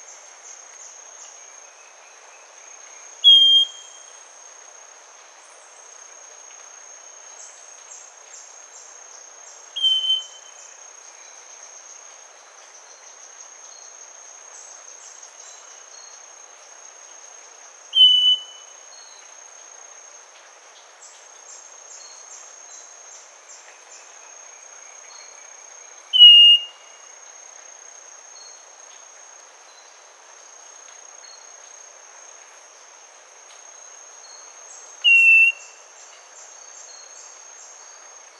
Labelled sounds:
Southern Nightingale-Wren (Microcerculus marginatus)
- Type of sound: song